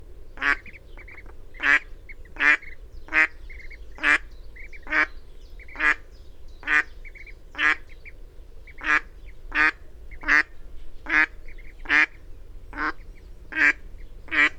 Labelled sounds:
Gadwall (Mareca strepera)
- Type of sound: alarm call
- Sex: female
- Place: Carn Friars, St Mary's, Isles of Scilly, England, United Kingdom
- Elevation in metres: 10
- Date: 2016-06-20 19:57
- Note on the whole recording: Female on tiny pool with three ducklings. Appeared to be alarmed by presence of landowners dog. [Telinga Universal MK2 + Sennheiser ME62]